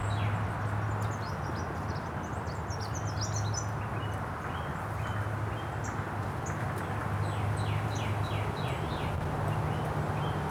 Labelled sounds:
Nashville Warbler (Leiothlypis ruficapilla)
- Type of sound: call, song, subsong
- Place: 10 (near Shreveport), Bossier Parish, Louisiana, United States
- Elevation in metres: 50
- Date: 2014-04-16 08:34
- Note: Spring migrant. Foraging in box-elder fairly close by